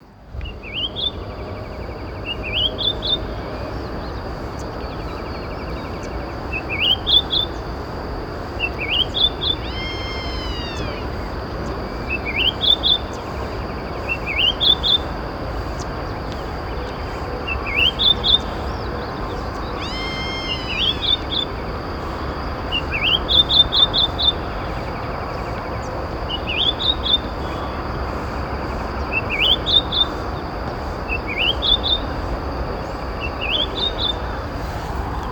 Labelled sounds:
Yellow-throated Longclaw (Macronyx croceus)
- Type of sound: song
- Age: adult
- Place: Kigali, Kicukiro, Kigali City, Rwanda
- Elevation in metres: 1400
- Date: 2023-08-02 08:00